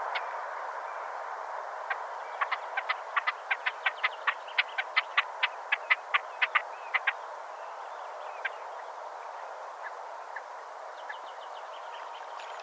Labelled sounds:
Great Crested Grebe (Podiceps cristatus)
- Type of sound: call